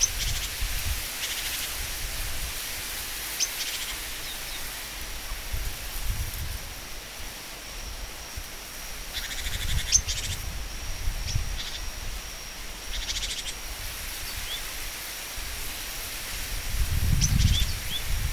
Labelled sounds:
Great Tit (Parus major)
- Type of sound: song